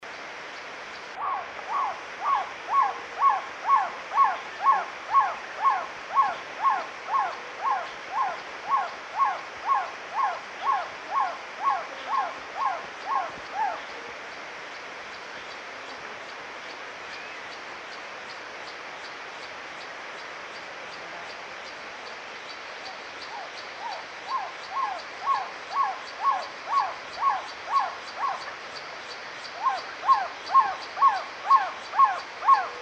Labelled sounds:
Black-tailed Trogon (Trogon melanurus)
- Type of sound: song
- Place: Caseara, Tocantins, Brazil
- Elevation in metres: 190
- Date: 1999-08-28 11:00